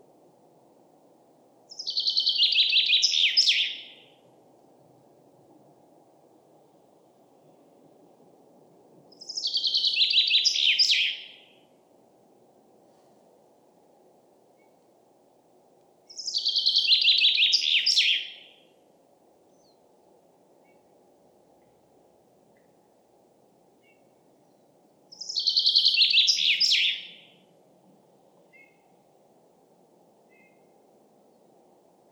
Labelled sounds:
Common Chaffinch (Fringilla coelebs)
- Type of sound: song
- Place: Stora Tuvan, Umeå, Västerbottens län, Sweden
- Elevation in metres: 0
- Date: 2017-04-18 08:00